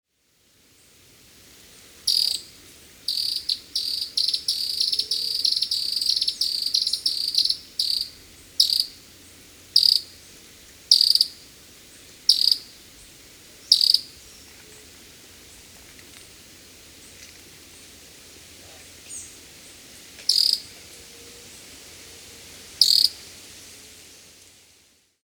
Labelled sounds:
Common Tody-Flycatcher (Todirostrum cinereum)
- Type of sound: duet, song
- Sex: female, male
- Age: adult
- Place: Queimados, Rio de Janeiro, Brazil
- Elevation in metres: 60
- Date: 2020-08-18 10:11